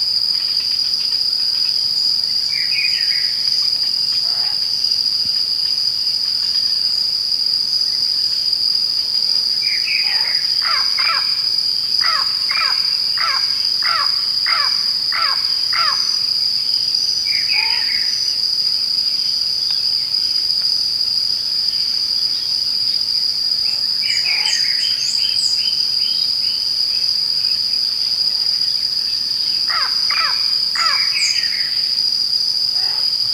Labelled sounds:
Turquoise-fronted Amazon (Amazona aestiva)
- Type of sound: call